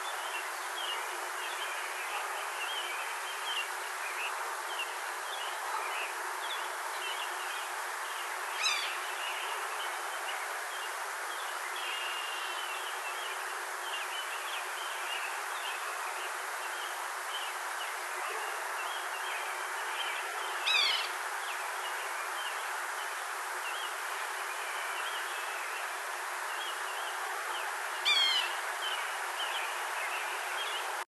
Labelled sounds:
Yellow-bellied Sapsucker (Sphyrapicus varius)
- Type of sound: call